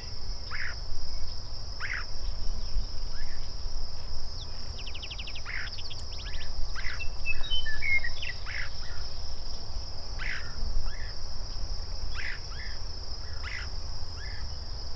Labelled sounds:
Red-headed Woodpecker (Melanerpes erythrocephalus)
- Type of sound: call